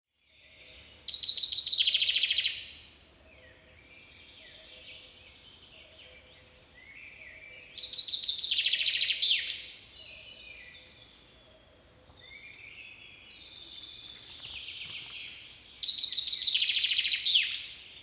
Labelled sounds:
Common Chaffinch (Fringilla coelebs)
- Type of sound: song
- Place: Pidhirne, Irshavs'kyi district, Zakarpattia Oblast, Ukraine
- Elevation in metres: 850
- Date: 2023-05-05 08:15